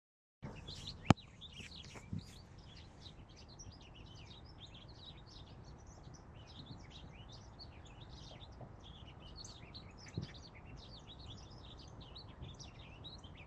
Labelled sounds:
Rustic Bunting (Emberiza rustica)
- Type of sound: song
- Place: Taiyuan, Shanxi, China
- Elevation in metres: 10
- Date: 2024-03-03 07:30